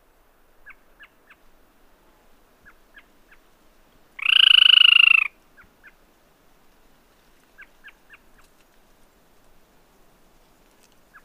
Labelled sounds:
Pale-bellied Tapaculo (Scytalopus griseicollis)
- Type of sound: call